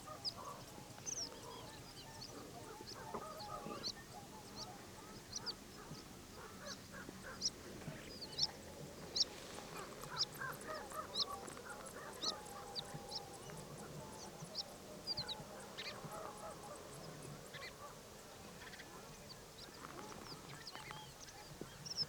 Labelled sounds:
Pere David's Snowfinch (Pyrgilauda davidiana)
- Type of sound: flight call
- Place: Tudevtei, Zavkhan, Mongolia
- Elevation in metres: 1700
- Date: 2022-09-07 08:00